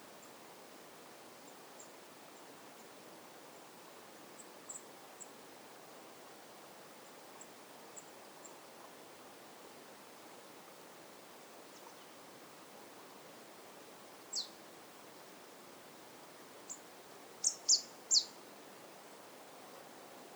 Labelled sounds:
Marsh Tit (Poecile palustris)
- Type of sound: call